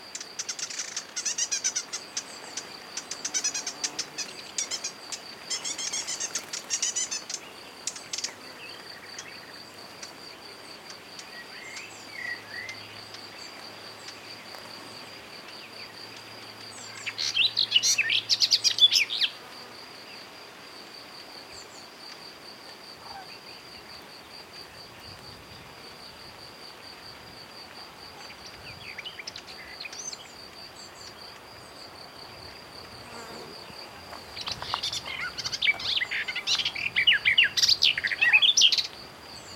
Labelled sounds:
Garden Warbler (Sylvia borin)
- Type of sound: call, song
- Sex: male
- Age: adult
- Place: Arrondissement de Commercy (near Lachaussée), Meuse, Grand Est, France
- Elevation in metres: 220
- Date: 2023-06-02 13:00
- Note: With a little wind